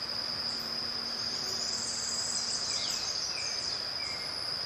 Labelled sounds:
Tropical Parula (Setophaga pitiayumi)
- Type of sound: song
- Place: PN Iguacu, Parana state, Brazil
- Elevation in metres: 220
- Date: 2023-11-21 7:18